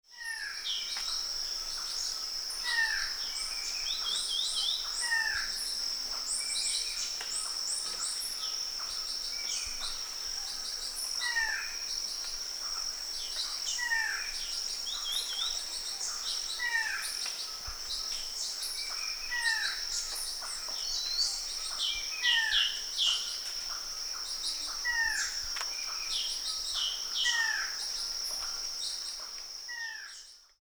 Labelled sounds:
Plain-winged Antshrike (Thamnophilus schistaceus)
- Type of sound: chamado
- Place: Tabajara - Trilha aberta - ME do Machado, Brazil
- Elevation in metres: 90
- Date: 2018-07-05 09:15